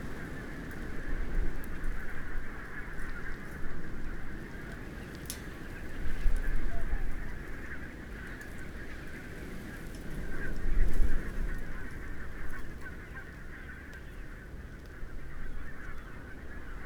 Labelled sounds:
Barnacle Goose (Branta leucopsis)
- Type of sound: call, flight call
- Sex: female, male
- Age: adult
- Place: Ruthwell, Dumfries and Galloway, Scotland, United Kingdom
- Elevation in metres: 10
- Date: 2022-01-28 17:00
- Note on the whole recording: Barnacle geese call ... dpa 4060s in parabolic to MixPre3 ... not edited ... background noise ... some windblast